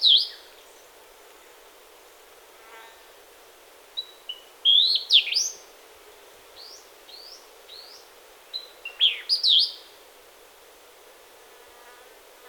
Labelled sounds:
Eastern Bristlebird (Dasyornis brachypterus)